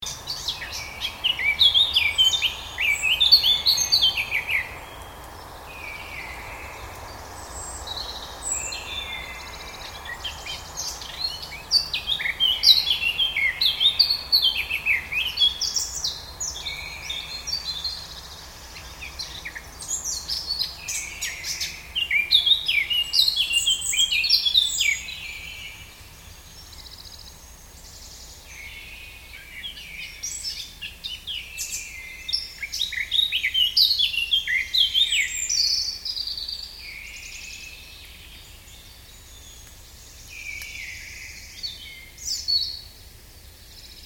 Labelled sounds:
Eurasian Blackcap (Sylvia atricapilla)
- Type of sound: song
- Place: Quinçay, Vienne, Poitou-Charentes, France
- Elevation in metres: 130
- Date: 2016-05-02 10:00